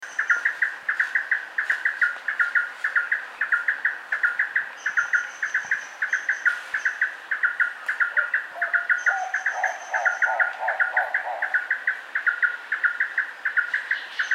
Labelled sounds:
Moustached Tinkerbird (Pogoniulus leucomystax)
- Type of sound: song
- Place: Kilosa, Morogoro Region, Tanzania
- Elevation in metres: 1900
- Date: 2017-10-14 09:28